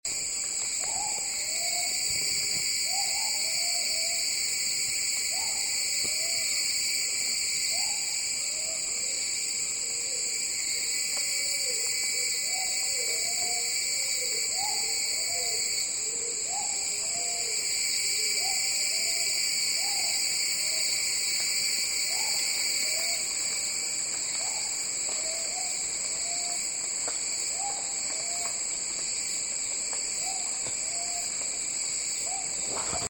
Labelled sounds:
MacKinlay's Cuckoo-Dove (Macropygia mackinlayi)
- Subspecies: mackinlayi
- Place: Loru, Espiritu Santo, Vanuatu
- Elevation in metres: 50
- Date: 2010-03-13